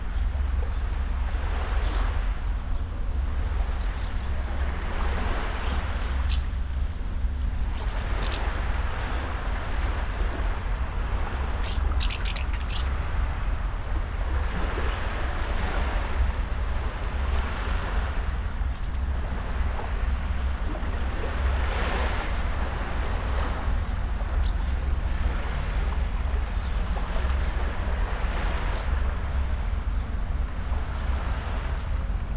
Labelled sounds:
Common House Martin (Delichon urbicum)
- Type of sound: call, flight call
- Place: Castelvetrano (near Marinella), Provincia di Trapani, Sicilia, Italy
- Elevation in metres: 10
- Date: 2017-06-26 06:45